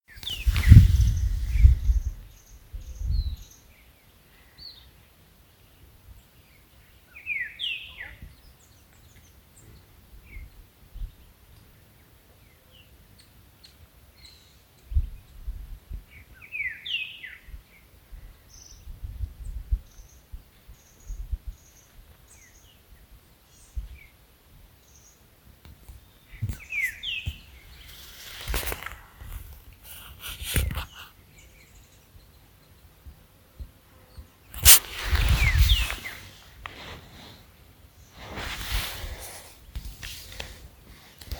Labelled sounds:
Streaked Saltator (Saltator striatipectus)
- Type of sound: song
- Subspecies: flavidicollis
- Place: Zapotillo (near relleno sanitario), Loja, Ecuador
- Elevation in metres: 300
- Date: 2021-11-17 07:30